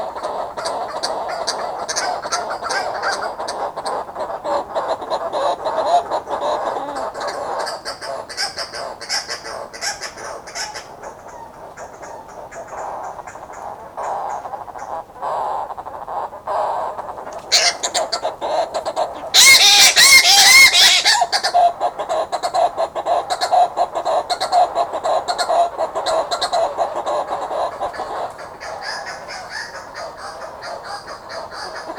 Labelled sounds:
Broad-billed Prion (Pachyptila vittata)